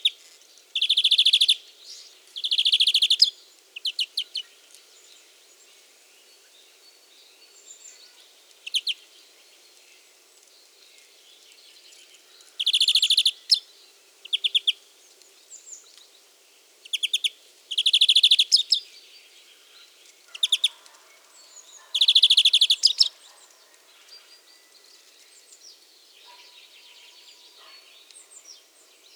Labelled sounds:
European Greenfinch (Chloris chloris)